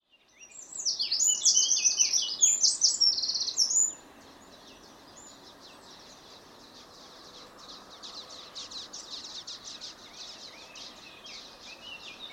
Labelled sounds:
Eurasian Wren (Troglodytes troglodytes)
- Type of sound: song
- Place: Estuário do Âncora, Caminha, Viana do Castelo, Portugal
- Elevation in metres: 0
- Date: 2022-07-17 06:34